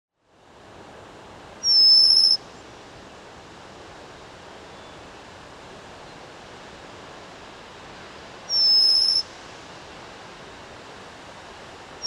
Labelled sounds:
White-capped Redstart (Phoenicurus leucocephalus)